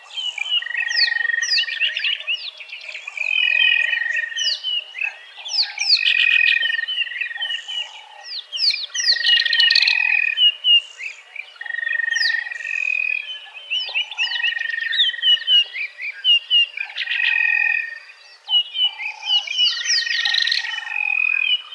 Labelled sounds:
Brubru (Nilaus afer)
- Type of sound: call
- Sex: female, male
- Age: adult
- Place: City of Matlosana, Southern DC, North West, South Africa
- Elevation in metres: 1400
- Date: 2020-11-07 06:00
- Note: Birds calling from top of thorn tree